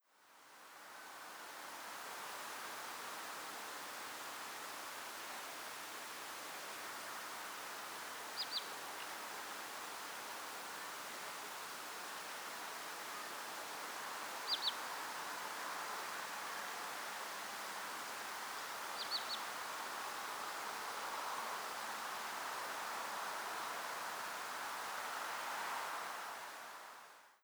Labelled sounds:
Wood Sandpiper (Tringa glareola)
- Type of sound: nocturnal flight call
- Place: Tartu, Tartu City, Tartu maakond, Estonia
- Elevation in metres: 70
- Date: 2020-08-02 23:30